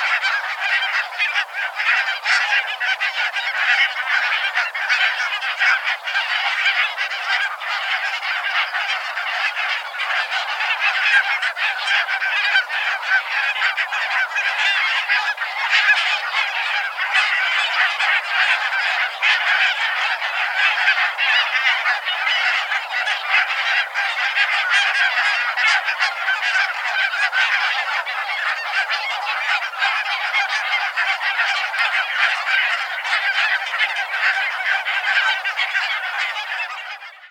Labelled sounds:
Barnacle Goose (Branta leucopsis)
- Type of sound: flight call